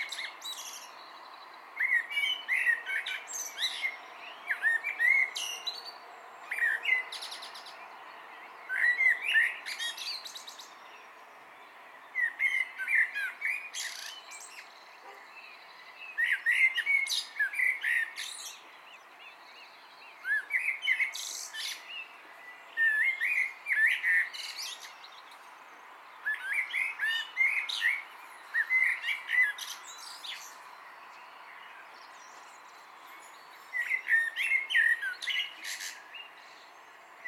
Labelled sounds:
Common Blackbird (Turdus merula)
- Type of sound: song